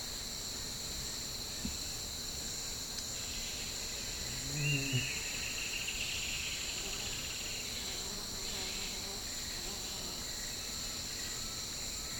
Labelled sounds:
Pygmy Antwren (Myrmotherula brachyura)